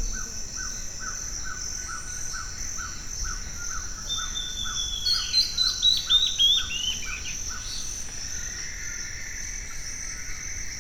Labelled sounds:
Southern Chestnut-tailed Antbird (Sciaphylax hemimelaena)
- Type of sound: song